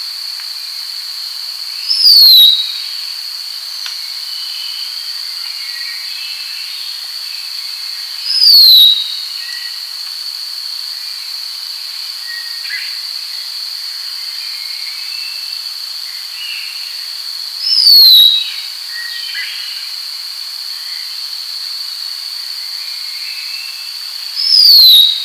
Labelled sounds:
Spot-throat (Modulatrix stictigula)
- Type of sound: call